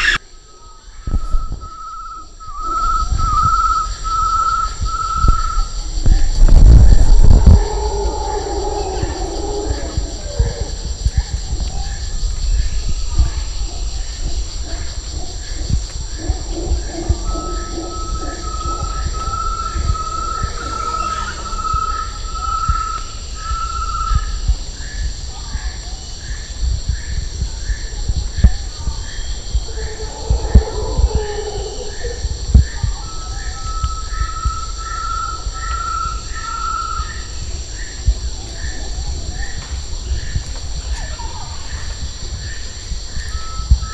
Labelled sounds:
Great Tinamou (Tinamus major)
- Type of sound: song